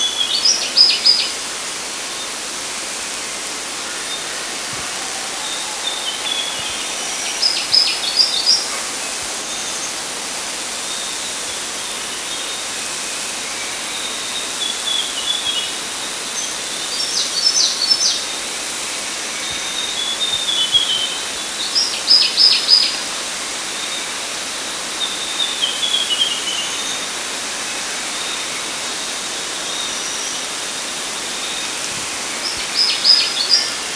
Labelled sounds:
Yellow-throated Woodland Warbler (Phylloscopus ruficapilla)
- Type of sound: song
- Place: Nyumbanitu, Udzungwa Mts, Iringa Region, Tanzania
- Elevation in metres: 1720